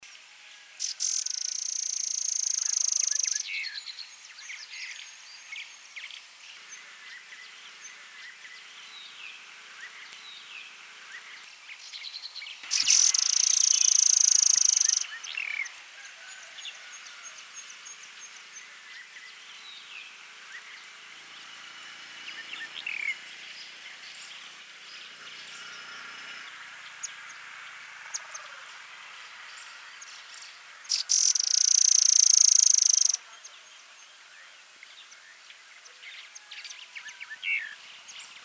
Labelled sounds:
Mouse-colored Penduline Tit (Anthoscopus musculus)
- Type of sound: call, flight call
- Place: Baringo Cliffs, Lake Baringo, Kenya
- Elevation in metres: 1000
- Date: 2018-11-20 06:33